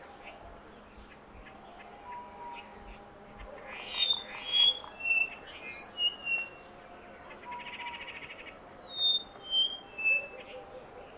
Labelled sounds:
Brown-throated Wattle-eye (Platysteira cyanea)